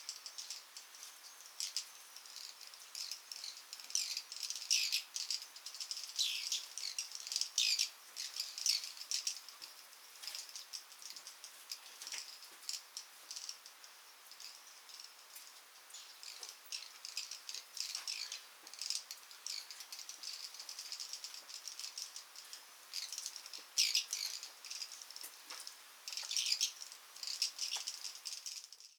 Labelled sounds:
Mascarene Swiftlet (Aerodramus francicus)